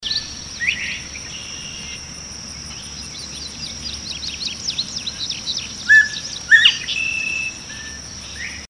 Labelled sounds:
Northern Bobwhite (Colinus virginianus)
- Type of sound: song
- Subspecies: virginianus
- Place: Sapp Rd. Greene County, Tennessee, United States
- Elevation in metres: 300
- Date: 2012-06-17
- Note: Several birds here along the road